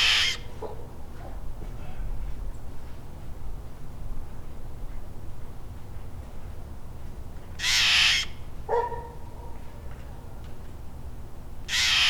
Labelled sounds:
Steller's Jay (Cyanocitta stelleri)
- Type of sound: call